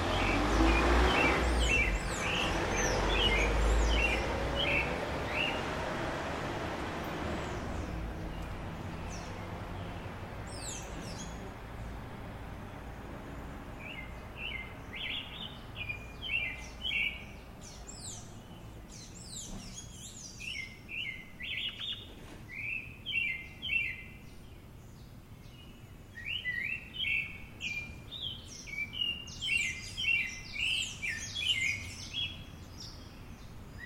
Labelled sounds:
Black-billed Thrush (Turdus ignobilis)
- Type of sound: dawn song